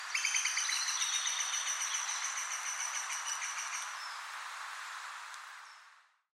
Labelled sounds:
Iberian Green Woodpecker (Picus sharpei)
- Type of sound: call
- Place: Centro Urbano de Santo Tirso, Porto, Portugal
- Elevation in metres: 70
- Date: 2022-06-21 13:20